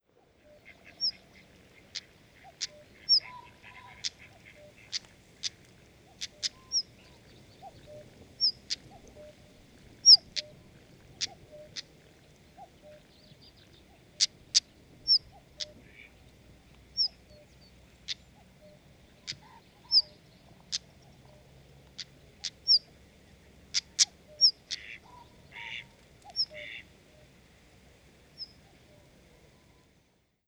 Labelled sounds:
Stejneger's Stonechat (Saxicola stejnegeri)
- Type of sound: call
- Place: Muraviovka Park, Russian Federation
- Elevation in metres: 120
- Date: 2016-06-05 17:54